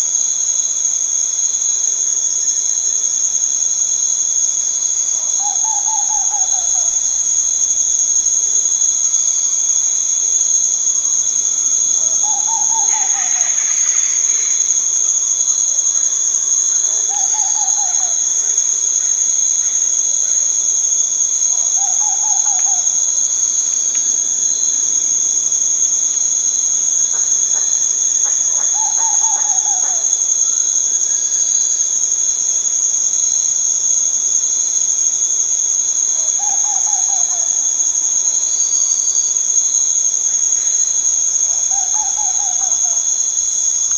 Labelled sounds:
Black-billed Koel (Eudynamys melanorhynchus)
- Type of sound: call